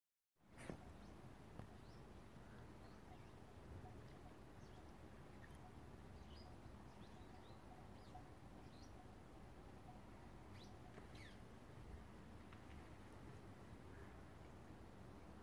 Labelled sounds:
Eurasian Crag Martin (Ptyonoprogne rupestris)
- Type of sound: call
- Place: Martello, Südtirol, Trentino-Alto Adige, Italy
- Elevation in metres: 2200
- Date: 2019-09-20 13:30
- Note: Bird having nests at the "Marteller Hütte"